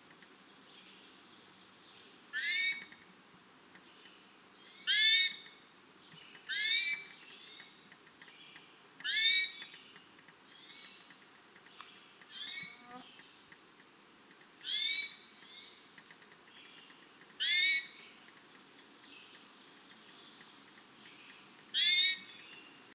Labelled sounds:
Hermit Thrush (Catharus guttatus)
- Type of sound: call